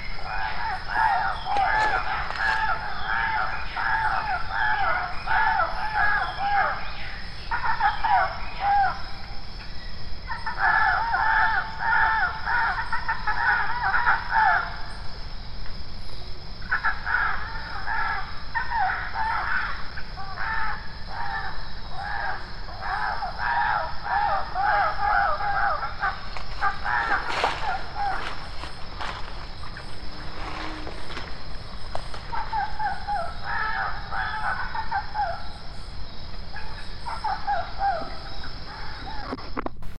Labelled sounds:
Red-throated Caracara (Ibycter americanus)
- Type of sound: song